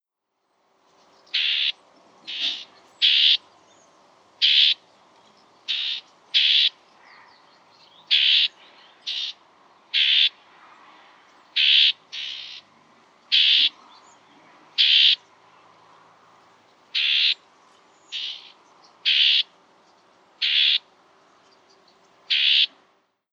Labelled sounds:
Common Whitethroat (Curruca communis)
- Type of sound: alarm call
- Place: Umeå stad, Västerbottens län, Sweden
- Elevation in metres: 10
- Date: 2021-07-13 09:00